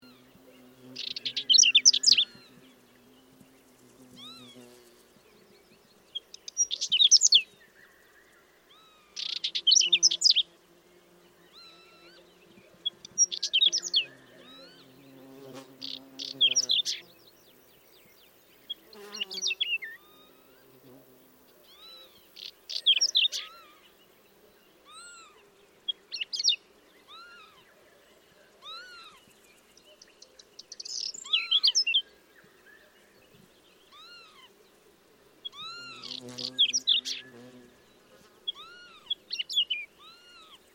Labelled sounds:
Whinchat (Saxicola rubetra)
- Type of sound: song
- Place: Bialowieza, Poland
- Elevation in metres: 170
- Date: 2012-05-24 00:00